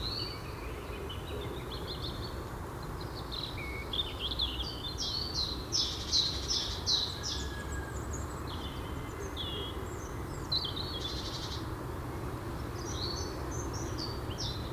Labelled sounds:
Lady Amherst's Pheasant (Chrysolophus amherstiae)
- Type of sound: call